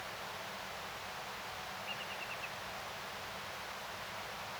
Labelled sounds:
Eurasian Whimbrel (Numenius phaeopus)
- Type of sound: nocturnal flight call
- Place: Châlons-en-Champagne, Marne, Grand Est, France
- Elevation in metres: 80
- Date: 2021-04-13 02:30